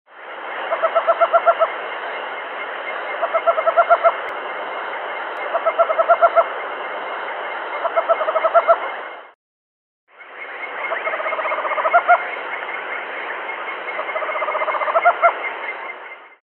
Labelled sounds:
Tropical Screech Owl (Megascops choliba)
- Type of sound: song
- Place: Bolivia Buena Vista, Santa Cruz, Bolivia